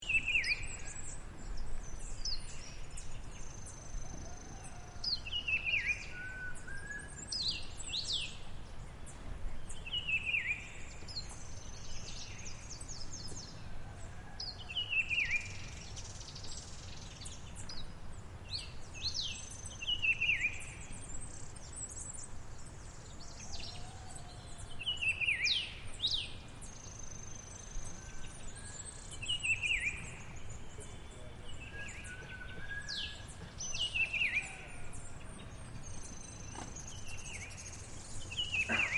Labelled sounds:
Black-billed Peppershrike (Cyclarhis nigrirostris)
- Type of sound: song
- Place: FUNDEGAR ('Rio Blanco'), Manizales, Caldas, Colombia
- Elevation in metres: 2550
- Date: 2011-02-02 07:07